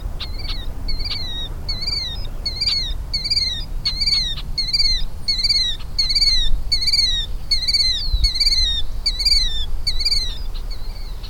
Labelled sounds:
Killdeer (Charadrius vociferus)
- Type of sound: call
- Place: Michigan, Macomb County, United States
- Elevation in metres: 250
- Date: 2008-06-25